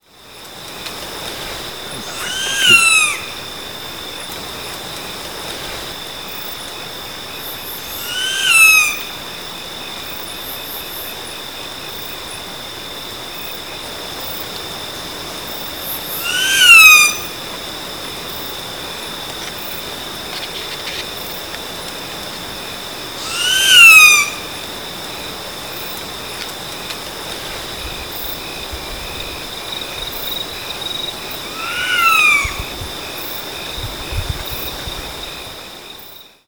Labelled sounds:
Mottled Owl (Strix virgata)
- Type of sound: call
- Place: Monte Verde, Camanducaia, Minas Gerais State, Brazil
- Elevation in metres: 1600
- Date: 2012-02-02 20:00